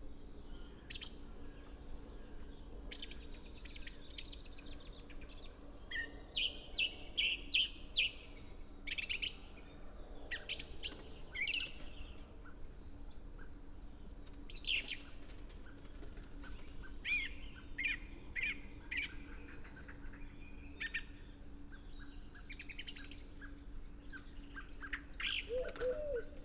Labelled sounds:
Song Thrush (Turdus philomelos)
- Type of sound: song